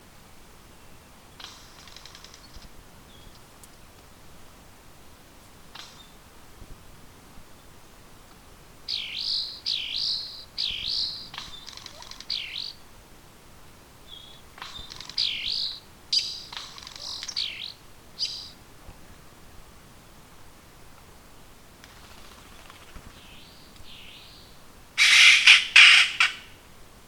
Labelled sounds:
Vogelkop Bowerbird (Amblyornis inornata)
- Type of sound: call
- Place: Manyimbou, Arfak, Papua Barat, Indonesia
- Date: 1997-10-15 06:30